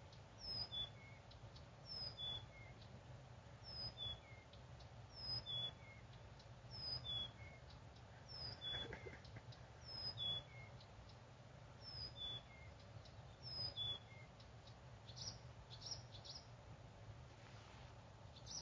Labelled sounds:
Blyth's Reed Warbler (Acrocephalus dumetorum)
- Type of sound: song